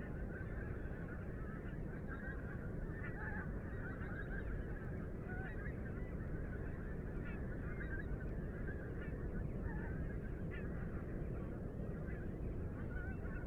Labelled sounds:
Pink-footed Goose (Anser brachyrhynchus)